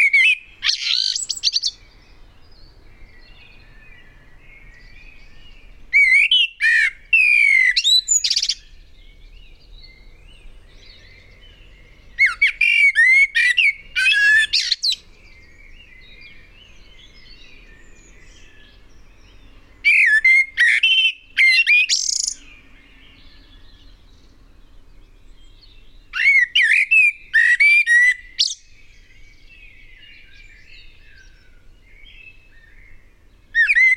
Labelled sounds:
Common Blackbird (Turdus merula)
- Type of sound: song